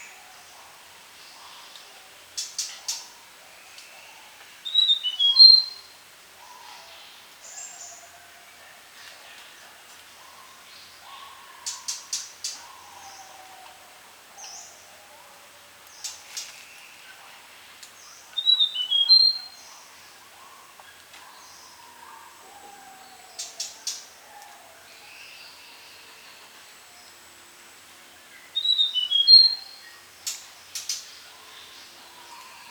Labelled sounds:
Yellow-bellied Warbler (Abroscopus superciliaris)
- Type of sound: song